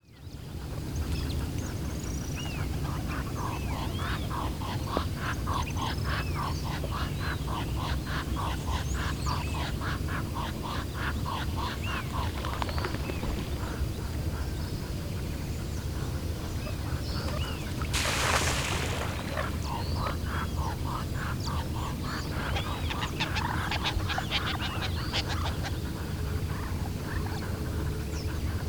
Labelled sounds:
Muscovy Duck (Cairina moschata)
- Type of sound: call
- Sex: female, male
- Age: adult
- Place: Floresta Estadual Edmundo Navarro de Andrade (FEENA), Rio Claro, São Paulo, Brazil
- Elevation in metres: 650
- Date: 2019-10-01 08:45